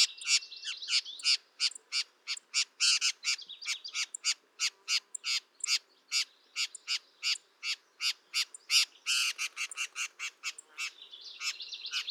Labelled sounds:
Chinese Babax (Pterorhinus lanceolatus)
- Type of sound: call